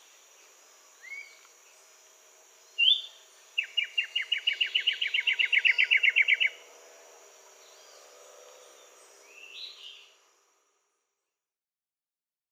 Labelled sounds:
Black-striped Sparrow (Arremonops conirostris)
- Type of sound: song